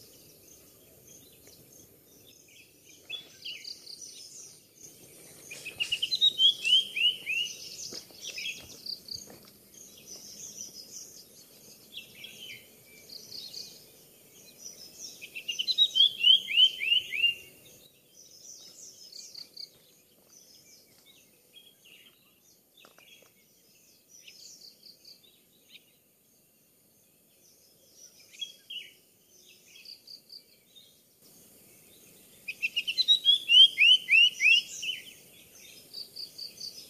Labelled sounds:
Black-headed Cuckooshrike (Lalage melanoptera)
- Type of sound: song